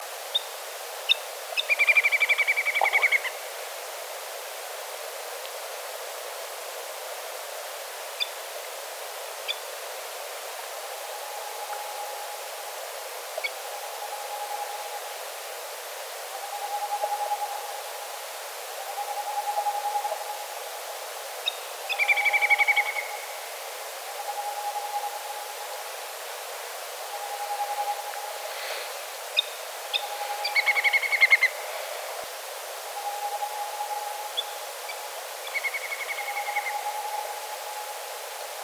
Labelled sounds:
Little Grebe (Tachybaptus ruficollis)
- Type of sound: flight call, song
- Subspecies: ruficollis
- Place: Lieberoser Heide, Germany
- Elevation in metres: 60
- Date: 2015-04-02 20:21
- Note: flight calls / song flight of Little Grebe at night, male Boreal Owl singing in background; initially thought to be some form of excitement call of female Boreal Owl